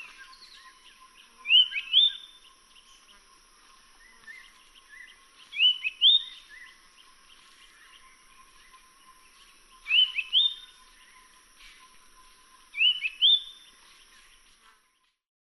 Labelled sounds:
Ansorge's Greenbul (Eurillas ansorgei)